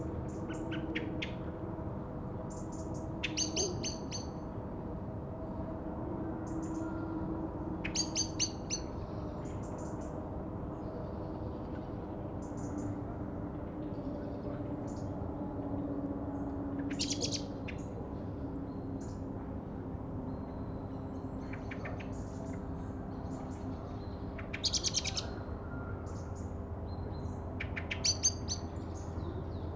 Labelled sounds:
Common Blackbird (Turdus merula)
- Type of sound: alarm call
- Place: Mykolaiv, Mykolaivs'kyi district, L'vivs'ka oblast, Ukraine
- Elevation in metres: 280
- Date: 2023-09-14 06:30